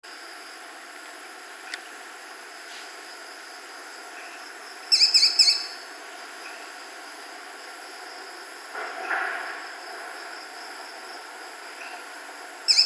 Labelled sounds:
Chinese Sparrowhawk (Accipiter soloensis)
- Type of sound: call
- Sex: female
- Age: adult
- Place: Ang Mo Kio Town West Park, Singapore
- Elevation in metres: 50
- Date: 2021-11-01 18:00
- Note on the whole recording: Chinese Sparrowhawks are theorised to vocalise only during the breeding period. But this recording (also video) proves that there are exceptions to the rule, and Chinese sparrowhawks can and do vocalise in their wintering grounds. However, the calls recorded here are quite distinct in their cadence to the ones recorded further north in the summer grounds